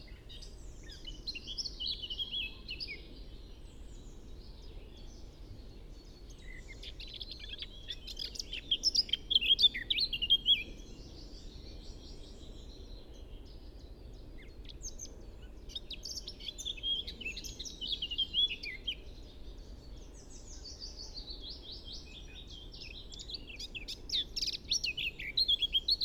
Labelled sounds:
Eurasian Blackcap (Sylvia atricapilla)
- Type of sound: song